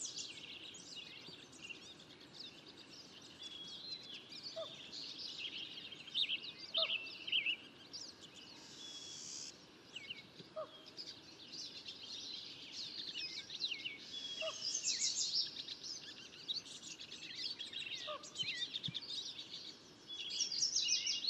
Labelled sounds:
Northern Raven (Corvus corax)
- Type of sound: call